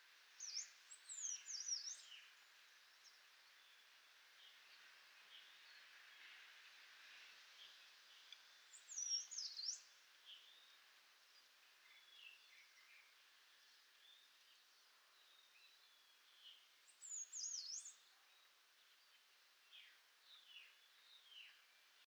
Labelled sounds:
Yellow-browed Warbler (Phylloscopus inornatus)
- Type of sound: song